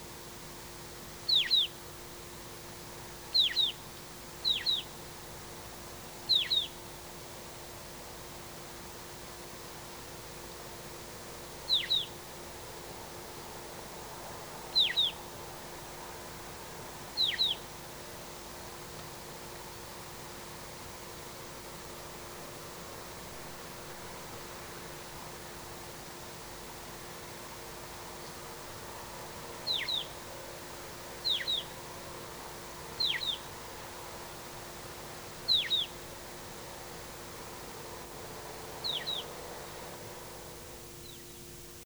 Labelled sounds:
White-collared Jay (Cyanolyca viridicyanus)
- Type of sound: call